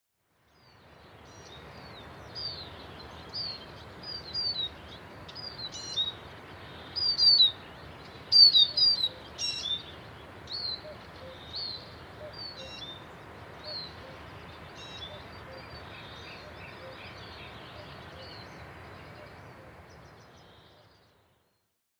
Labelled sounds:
Eurasian Siskin (Spinus spinus)
- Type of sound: call
- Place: Berg Municipality, Jamtland County, Sweden
- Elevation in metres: 750
- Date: 2022-06-01 03:30